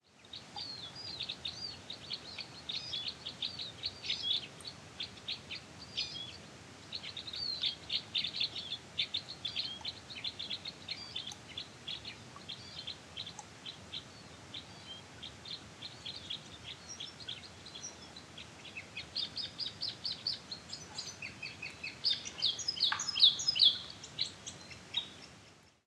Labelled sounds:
Red Crossbill (Loxia curvirostra)
- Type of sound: flight call
- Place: Degersjön, Umeå Municipality, Västerbottens län, Sweden
- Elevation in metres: 50
- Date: 2022-04-02 08:00